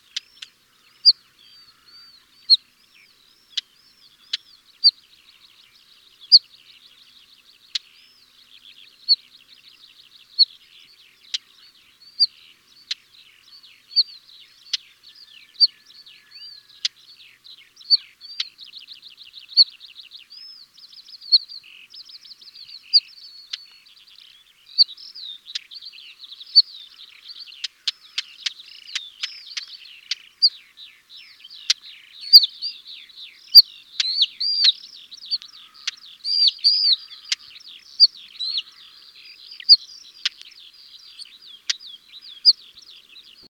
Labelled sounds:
Northern Wheatear (Oenanthe oenanthe)
- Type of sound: alarm call